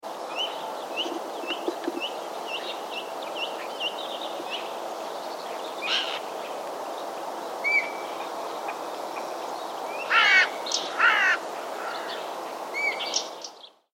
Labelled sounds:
Black-winged Kite (Elanus caeruleus)
- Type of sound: flight call
- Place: Barazón, Santiso, A Coruña, Galicia, Spain
- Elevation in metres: 420
- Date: 2022-02-26 13:00
- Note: HPF 700 Hz